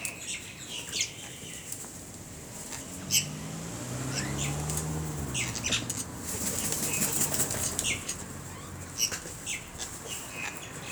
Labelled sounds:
Australian White Ibis (Threskiornis molucca)
- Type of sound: call